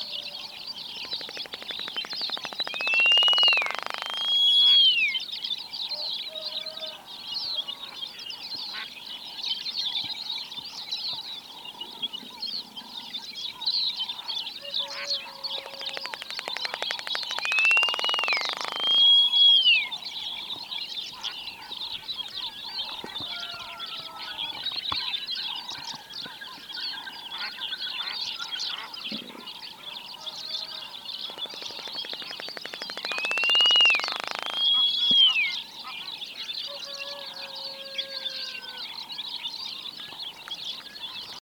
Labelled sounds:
Cape Clapper Lark (Mirafra apiata)
- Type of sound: song